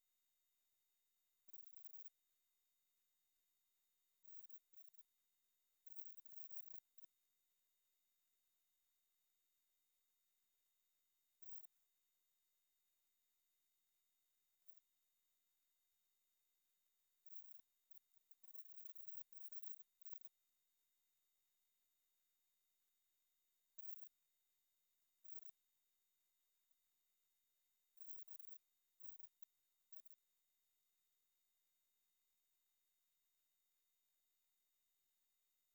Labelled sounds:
Mercantour Alpine Bush-cricket (Anonconotus mercantouri)
- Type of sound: searching song
- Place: Arrondissement de Nice (near Belvédère), Alpes-Maritimes, Provence-Alpes-Côte d'Azur, France
- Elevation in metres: 2200
- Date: 2022-08-26 10:00